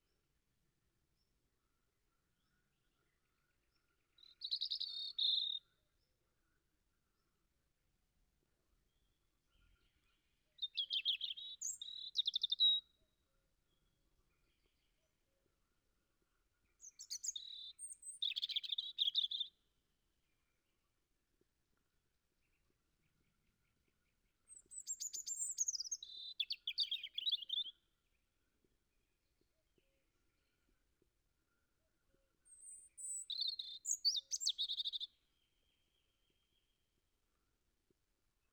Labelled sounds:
European Robin (Erithacus rubecula)
- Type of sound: song